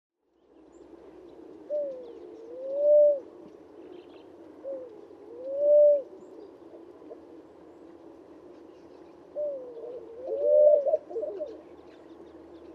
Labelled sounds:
Namaqua Dove (Oena capensis)
- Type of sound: song
- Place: Jemma Valley, Ethiopia
- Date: 2015-12-02 10:00